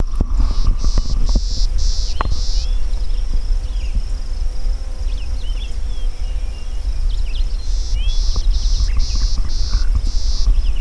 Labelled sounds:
Clay-colored Sparrow (Spizella pallida)
- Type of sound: song
- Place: Masonville Township (near Maplewood), Delta County, Michigan, United States
- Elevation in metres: 220
- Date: 2023-07-08 09:30